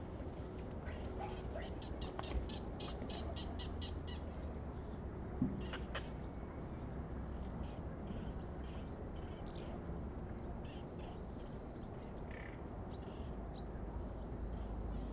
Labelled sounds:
Little Bittern (Ixobrychus minutus)
- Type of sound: call
- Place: Mykolaiv, Mykolaivs'kyi district, Lviv Oblast, Ukraine
- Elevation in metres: 280
- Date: 2023-07-05 21:00